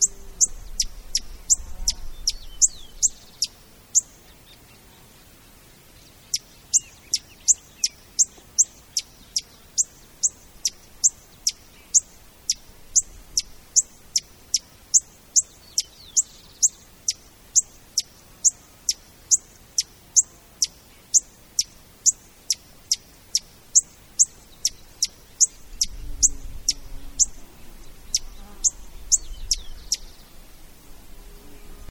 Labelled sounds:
White-vented Violetear (Colibri serrirostris)
- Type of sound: song